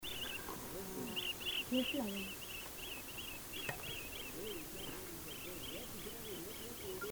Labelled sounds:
Chestnut-headed Bee-eater (Merops leschenaulti)
- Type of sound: flight call
- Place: Badgund, Uttara Kannada, Karnataka, India
- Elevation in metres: 500
- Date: 2014-05-07 09:30